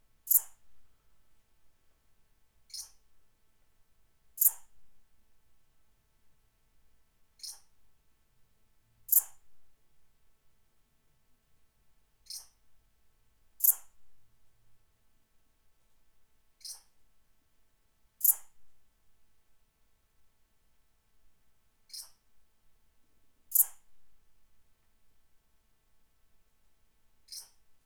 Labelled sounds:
Psorodonotus specularis
- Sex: male
- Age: adult
- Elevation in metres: 1816
- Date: 2006-08-18 23:32
- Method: studio recording
- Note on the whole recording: original filename: PSSP0605.wav, oder CH6895 ? Aufnahmentfernung 20 cm; Tier in Gazekäfig, von dorsal ?